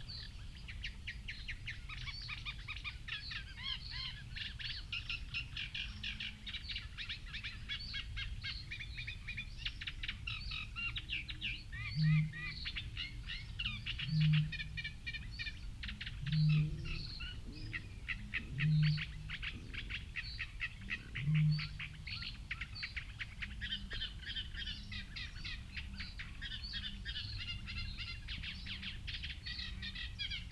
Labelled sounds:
Eurasian Bittern (Botaurus stellaris)
- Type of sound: song